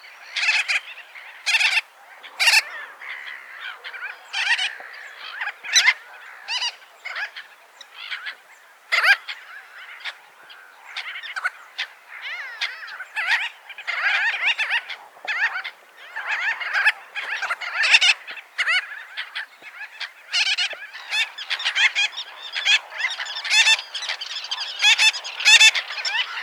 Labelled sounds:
Gull-billed Tern (Gelochelidon nilotica)
- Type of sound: call
- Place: Lansargues, Hérault, Occitanie, France
- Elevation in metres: 0
- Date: 2017-06-11 06:30